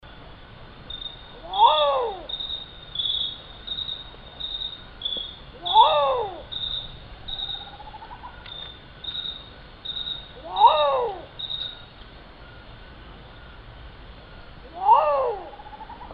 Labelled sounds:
Long-tailed Potoo (Nyctibius aethereus)
- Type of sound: song
- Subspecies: aethereus
- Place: Santana do Deserto, Minas Gerais, Brazil
- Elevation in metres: 550
- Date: 2009-09-03 19:17